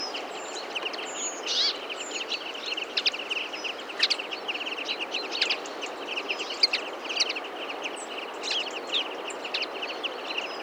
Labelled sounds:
Common Linnet (Linaria cannabina)
- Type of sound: flight call
- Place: Arrondissement de Quimper (near Cléden-Cap-Sizun), Finistere, Brittany, France
- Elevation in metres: 40
- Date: 2023-11-07 08:30